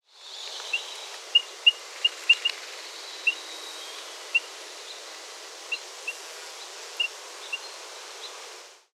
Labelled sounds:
Eurasian Bullfinch (Pyrrhula pyrrhula)
- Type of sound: call
- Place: Älvdalen Municipality, Dalarna County, Sweden
- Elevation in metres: 700
- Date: 2022-05-29 08:30